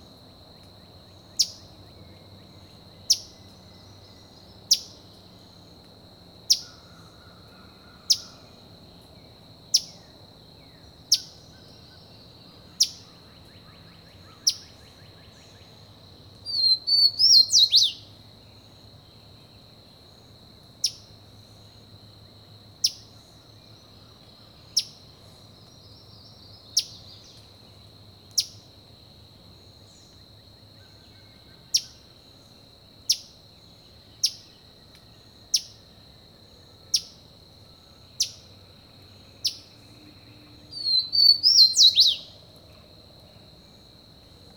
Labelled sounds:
Swainson's Warbler (Limnothlypis swainsonii)